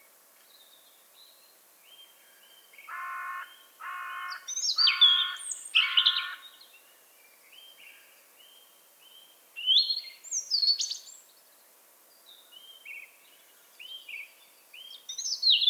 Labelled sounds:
European Robin (Erithacus rubecula)
- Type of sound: song